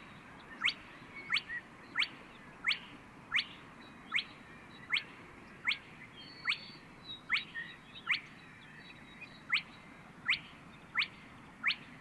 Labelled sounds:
Spotted Crake (Porzana porzana)
- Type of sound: song